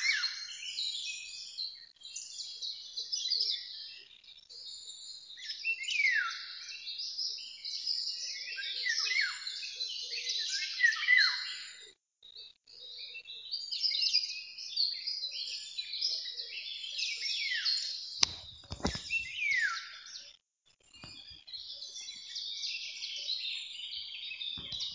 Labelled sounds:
Eurasian Golden Oriole (Oriolus oriolus)
- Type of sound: song